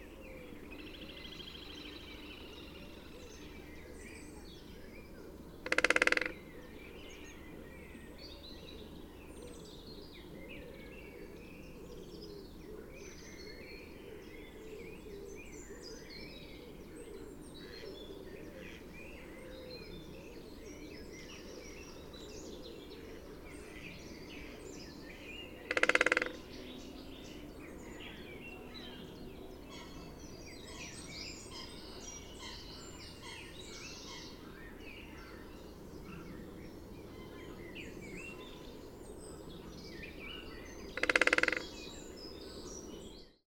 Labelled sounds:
Great Spotted Woodpecker (Dendrocopos major)
- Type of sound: drumming